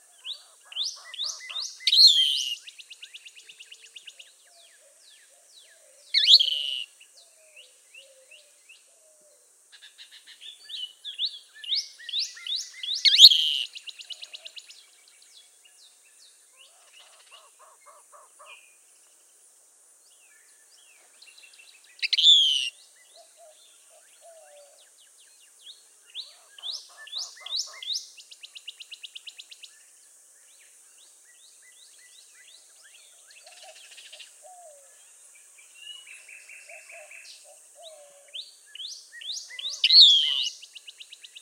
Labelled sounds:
Thick-billed Kingbird (Tyrannus crassirostris)
- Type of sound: call